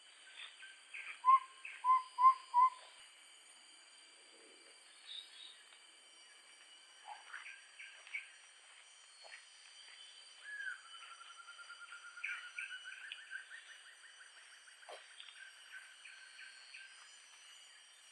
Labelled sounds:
Fluffy-backed Tit-Babbler (Macronus ptilosus)
- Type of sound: song
- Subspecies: ptilosus
- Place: Panti Bird Sanctuary, Johor, Malaysia
- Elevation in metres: 10
- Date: 2023-06-11 10:00